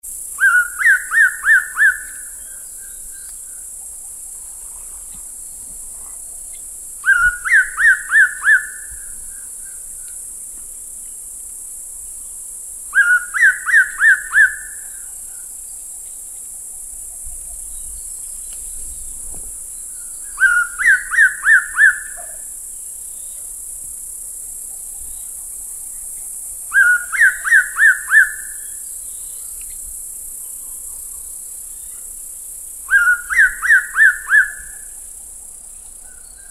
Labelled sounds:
Coquerel's Coua (Coua coquereli)
- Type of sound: song
- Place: Ankarafantsika National Park, Mahajanga Province, Madagascar
- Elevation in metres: 180
- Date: 2013-12-04 10:00